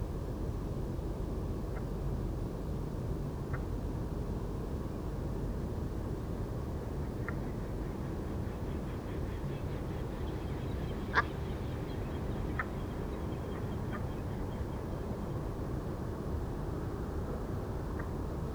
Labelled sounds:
Brant Goose (Branta bernicla)
- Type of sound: flight call, nocturnal flight call
- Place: Arrondissement de Caen (near Feuguerolles-Bully), Calvados, Normandie, France
- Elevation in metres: 60
- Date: 2022-12-02 04:59